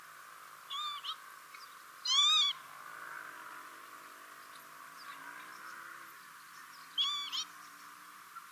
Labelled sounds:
Northern Lapwing (Vanellus vanellus)
- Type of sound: call
- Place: Pawlowice, Vistula River, Gmina Stężyca, Lublin Voivodeship, Ryki County, Poland
- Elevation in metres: 110
- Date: 2023-08-19 19:00